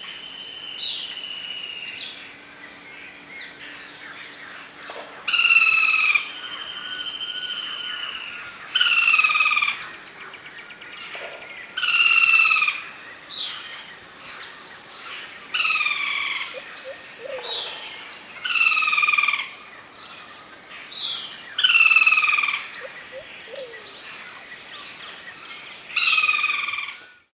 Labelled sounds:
Chestnut-crowned Foliage-gleaner (Automolus rufipileatus)
- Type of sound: song